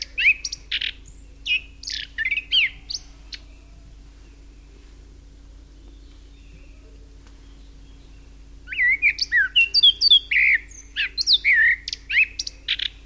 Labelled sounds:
Sichuan Thrush (Zoothera griseiceps)
- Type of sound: song